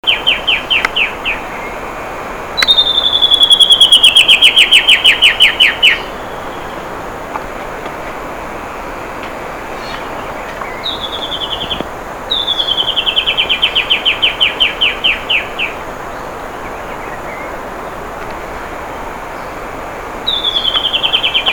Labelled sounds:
White-bellied Antbird (Myrmeciza longipes)
- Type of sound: aberrant, song
- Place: Cabure, Petit, Falcón, Venezuela
- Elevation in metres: 1100
- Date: 2020-07-21 02:00